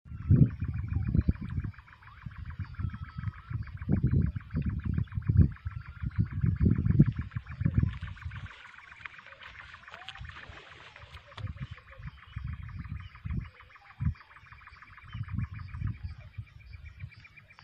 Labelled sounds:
Slender-tailed Nightjar (Caprimulgus clarus)
- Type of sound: song
- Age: adult
- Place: Mandegee farm, oloitoktok, Kenya
- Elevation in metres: 1500
- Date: 2020-10-02 18:38
- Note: bird calling on top of a euphorbia tree